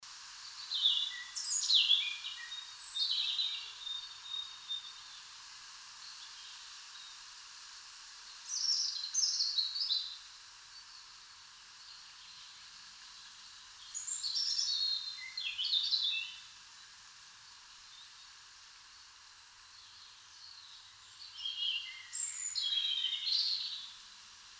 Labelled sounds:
European Robin (Erithacus rubecula)
- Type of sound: song
- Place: Haspelmoor, Oberbayern, Bayern, Germany
- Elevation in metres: 550
- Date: 2017-06-10 11:45